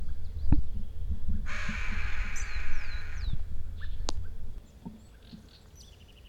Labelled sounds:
Harris's Hawk (Parabuteo unicinctus)
- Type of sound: song
- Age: adult
- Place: Departamento Colón, Entre Ríos, Argentina
- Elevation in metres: 30
- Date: 2020-08-15 09:00